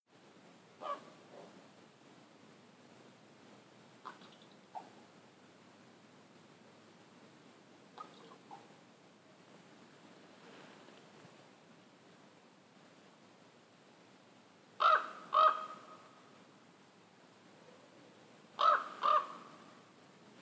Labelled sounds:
Northern Raven (Corvus corax)
- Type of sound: call
- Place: Järvzoo, Sweden
- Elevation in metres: 220
- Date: 2016-09-06 14:00